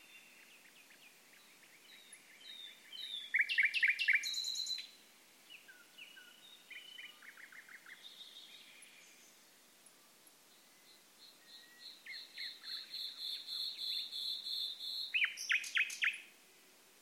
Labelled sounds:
Common Nightingale (Luscinia megarhynchos)
- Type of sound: song